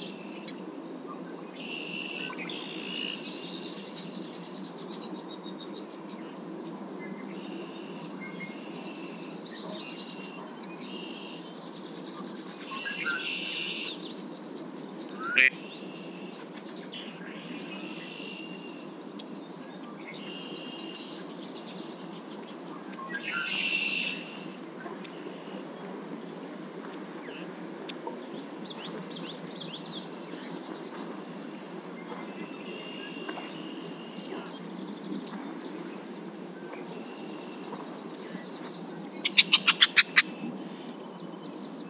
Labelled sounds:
Red-winged Blackbird (Agelaius phoeniceus)